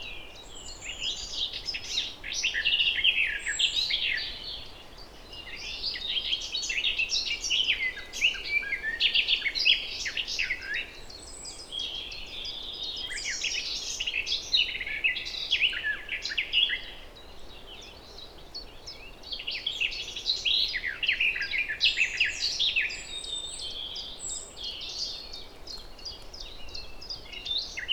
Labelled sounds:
Garden Warbler (Sylvia borin)
- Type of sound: song